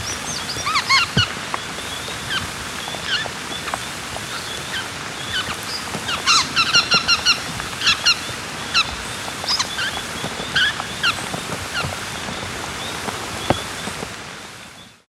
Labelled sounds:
Red-faced Parrot (Hapalopsittaca pyrrhops)
- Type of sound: call
- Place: Morona-Santiago: Páramo de Matanga, Ecuador
- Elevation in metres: 3120
- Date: 1996-02-10 6:45